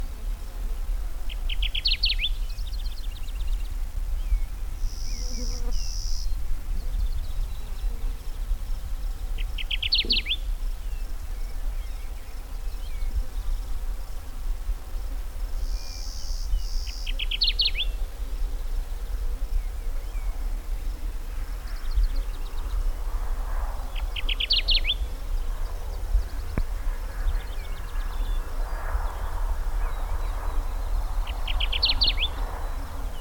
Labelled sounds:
Kirtland's Warbler (Setophaga kirtlandii)
- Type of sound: song
- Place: Michigan, Mack Lake, United States
- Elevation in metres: 300
- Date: 2008-06-27 11:00